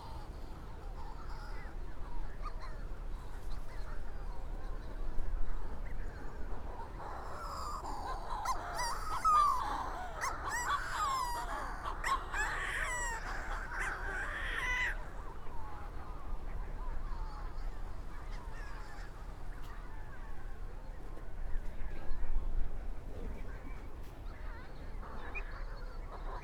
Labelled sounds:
Manx Shearwater (Puffinus puffinus)
- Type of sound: call